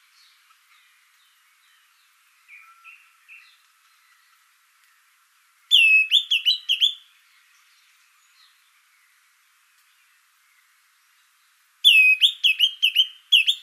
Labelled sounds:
Greenish Schiffornis (Schiffornis virescens)
- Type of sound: song